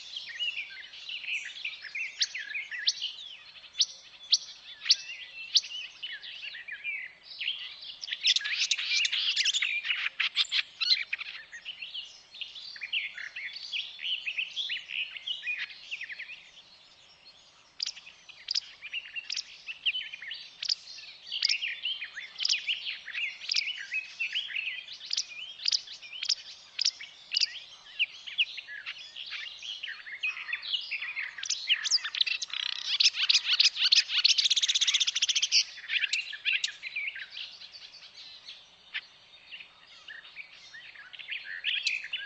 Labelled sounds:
Marsh Warbler (Acrocephalus palustris)
- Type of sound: song